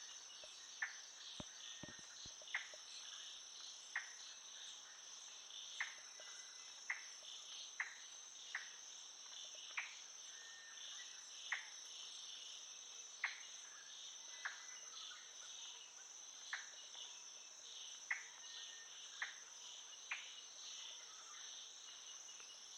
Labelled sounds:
Western Nicator (Nicator chloris)
- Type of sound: call